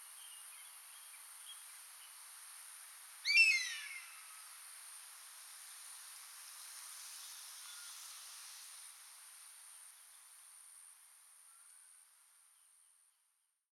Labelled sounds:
Crested Honey Buzzard (Pernis ptilorhynchus)
- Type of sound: call